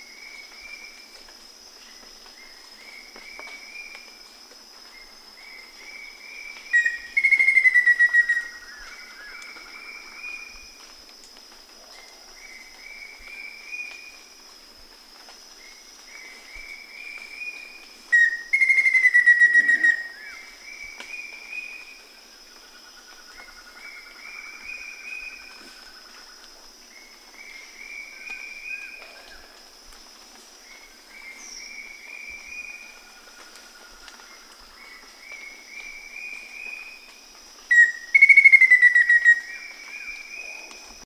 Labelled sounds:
Black-faced Antthrush (Formicarius analis)
- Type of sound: song